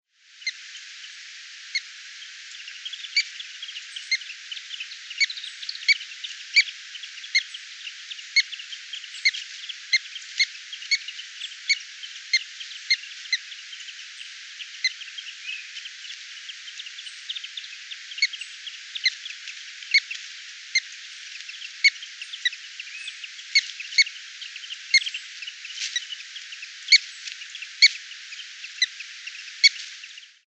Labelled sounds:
Des Murs's Wiretail (Sylviorthorhynchus desmurii)
- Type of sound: song
- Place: Argentina PN Lanin-Lago Quillen, Neuquen, Argentina
- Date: 2004-04-02